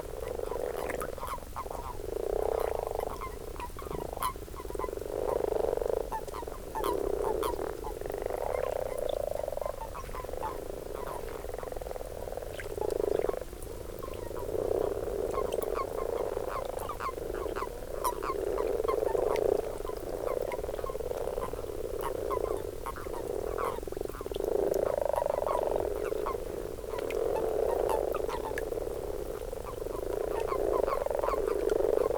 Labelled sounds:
Common Frog (Rana temporaria)
- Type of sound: advertisement call